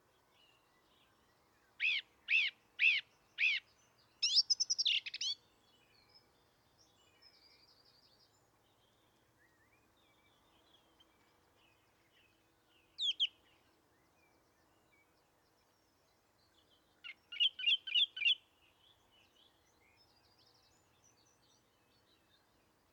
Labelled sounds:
Song Thrush (Turdus philomelos)
- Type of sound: song